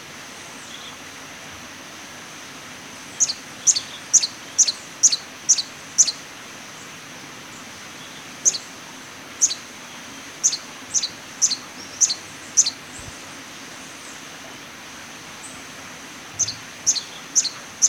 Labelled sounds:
Brown Violetear (Colibri delphinae)
- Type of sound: song